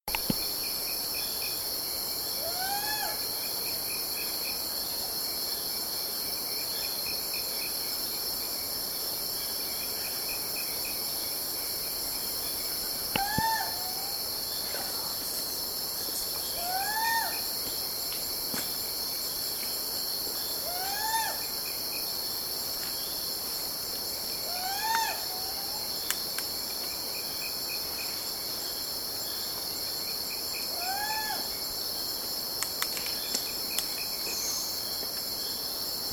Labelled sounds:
Mottled Owl (Strix virgata)
- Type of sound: call
- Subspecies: virgata
- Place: Vereda Algodones, Mambita, Cundinamarca, Colombia
- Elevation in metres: 950
- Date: 2018-05-05 21:21